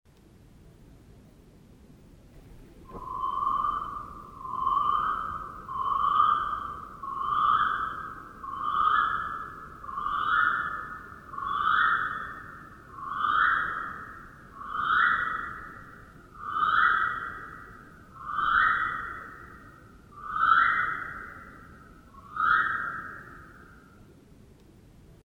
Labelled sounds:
Great Spotted Kiwi (Apteryx haastii)
- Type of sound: call
- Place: Bullock Creek Road, Paparoa National Park, Buller District, West Coast, New Zealand
- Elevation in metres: 90
- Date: 2012-11-26 22:25
- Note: Female bird